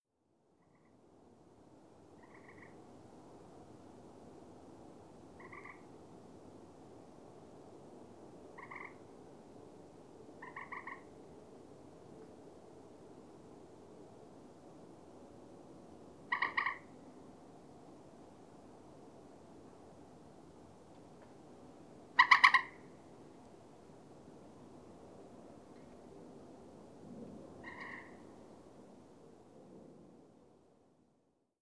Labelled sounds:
Common Moorhen (Gallinula chloropus)
- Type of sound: flight call
- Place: Arnhem, Arnhem, Gelderland, Netherlands
- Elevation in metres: 10
- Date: 2018-03-27 02:00